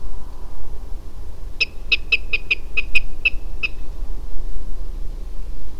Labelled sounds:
Water Rail (Rallus aquaticus)
- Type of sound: nocturnal flight call
- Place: Rosslare Harbour, Wexford, County Wexford, Ireland
- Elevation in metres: 20
- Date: 2022-06-20 11:30